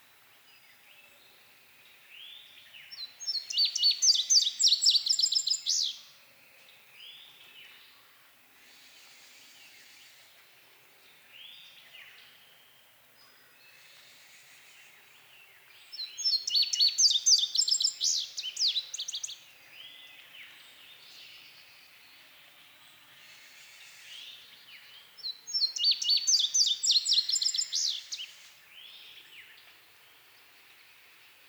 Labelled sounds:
Indigo Bunting (Passerina cyanea)
- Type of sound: song